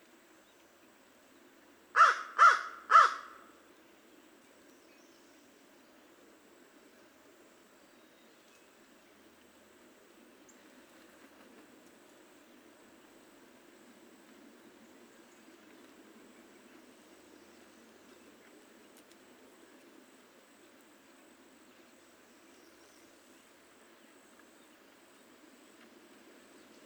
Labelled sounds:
American Crow (Corvus brachyrhynchos)
- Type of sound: call